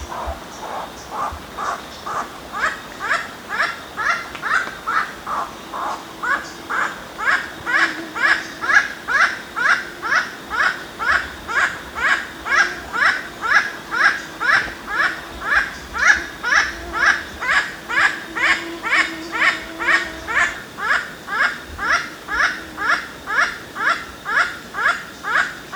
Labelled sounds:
Groove-billed Toucanet (Aulacorhynchus sulcatus)
- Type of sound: call